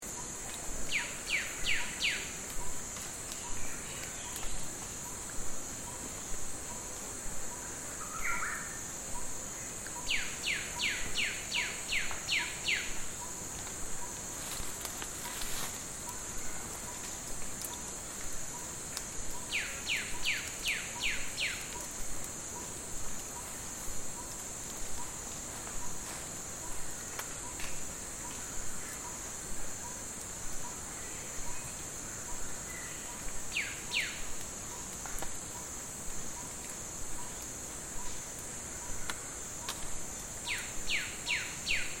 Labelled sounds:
Red-eyed Puffback (Dryoscopus senegalensis)
- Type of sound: call
- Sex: male
- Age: adult
- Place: Mbam et Djerem National Park, main forest transect, ecotone savanna-forest, Cameroon
- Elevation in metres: 800
- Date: 2019-03-06 09:00
- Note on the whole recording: Same male as XC504083, but two minutes later